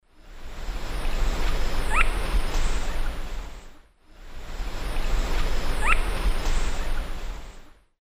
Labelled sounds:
Pied Plover (Hoploxypterus cayanus)
- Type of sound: call
- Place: Sucumbíos: 'Sacha Lodge', n bank Río Napo, Ecuador
- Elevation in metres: 220